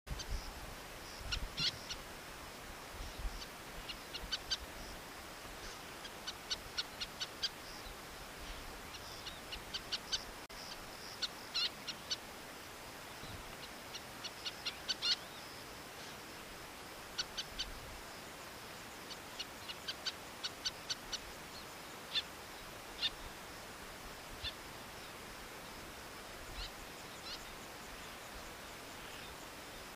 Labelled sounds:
Little Tern (Sternula albifrons)
- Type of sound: call, flight call
- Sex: female, male
- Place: brazo del este, sevilla, andalucía, Spain
- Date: 2015-08-01
- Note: Ballet aéreo de cortejo, luego ambos se marchan volando. El ecosistema consiste en un mosaico de cultivos de arroz y su sistema de irrigación consistente en una serie de canales cubiertos de vegetación palustre y con una gran diversidad faunística. También hay zonas áridas y eriales